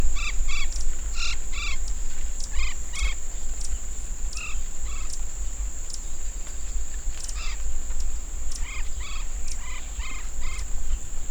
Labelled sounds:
Golden Parakeet (Guaruba guarouba)
- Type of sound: call
- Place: Reserva Biologica do Gurupi, Brazil
- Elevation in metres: 190
- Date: 2013-07-15 09:30
- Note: Flock of ~10 birds flying over grassland near terra firme forest